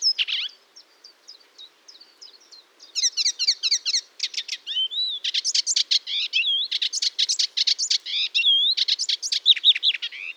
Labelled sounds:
Icterine Warbler (Hippolais icterina)
- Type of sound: song